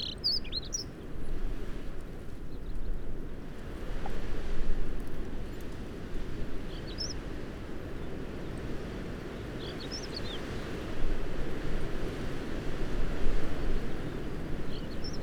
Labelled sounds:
Dunnock (Prunella modularis)
- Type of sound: song